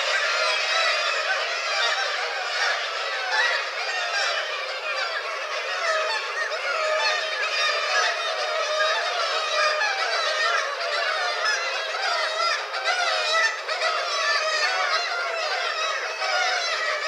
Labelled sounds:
Black-legged Kittiwake (Rissa tridactyla)